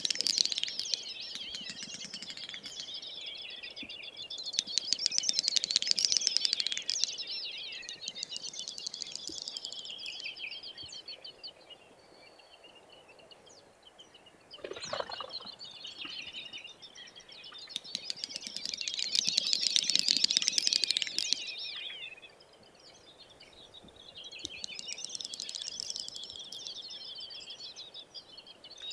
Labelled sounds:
Great Snipe (Gallinago media)
- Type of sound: lekking display male